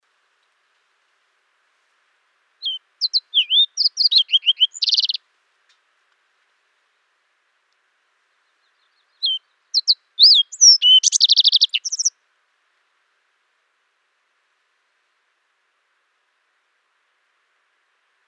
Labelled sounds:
Slate-colored Fox Sparrow (Passerella schistacea)
- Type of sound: song
- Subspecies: altivagans
- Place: Salmon Glacier, Stewart, British Columbia, Canada
- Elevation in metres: 1000
- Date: 2014-06-22 18:26
- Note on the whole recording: Subspecies ID based on descriptions in Swarth and Unitt and on observed differences with lowland birds nearby; birds from this area may show some approach to Sooty types, but are still clearly largely different in plumage. While I did not use altivagans for recordings in the Rockies, where birds look quite different and much more like schistacea to me, those locales are most often included in altivagans, the problem being that, as Swarth noted (UC Pub Zoo 21: 124) "It is quite possible that the name altivagans as now used covers a composite of several recognizable subspecies . . . ." 3rd recording of this individual, in treeline stunted spruce; 15 minutes after playback